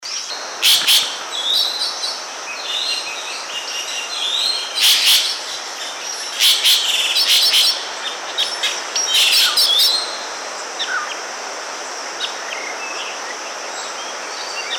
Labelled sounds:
Sri Lanka Blue Magpie (Urocissa ornata)
- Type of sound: call
- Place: Thurusevana Road, Ratnapura, Sabaragamuwa Province, Sri Lanka
- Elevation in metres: 320
- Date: 2007-03-02 16:30
- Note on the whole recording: 4-5 birds in treetops in river valley of Koskulana Ganga